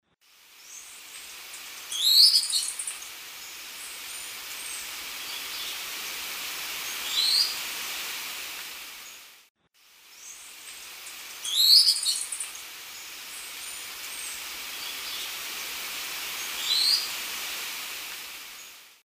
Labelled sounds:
Fulvous-breasted Flatbill (Rhynchocyclus fulvipectus)
- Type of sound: call, song
- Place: Esmeraldas: Río Negro Chico, S of Alto Tambo, Ecuador
- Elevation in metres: 1100